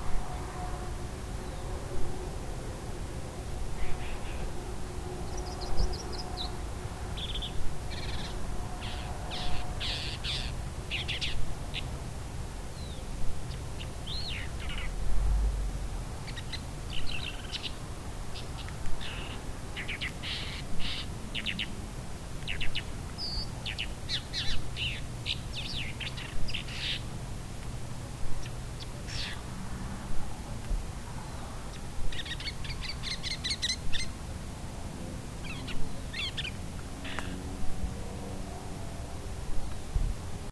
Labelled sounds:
White-banded Mockingbird (Mimus triurus)
- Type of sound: song